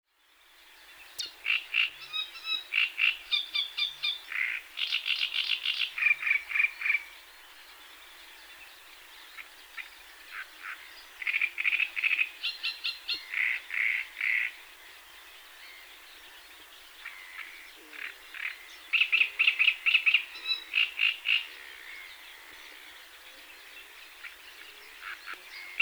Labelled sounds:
Great Reed Warbler (Acrocephalus arundinaceus)
- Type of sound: song
- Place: Hornborgasjön, Västra Götaland, Sweden
- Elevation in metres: 120
- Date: 1968-06-03 00:00